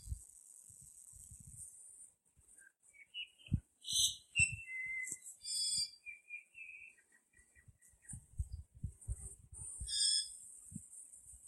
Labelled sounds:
Iiwi (Drepanis coccinea)
- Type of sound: song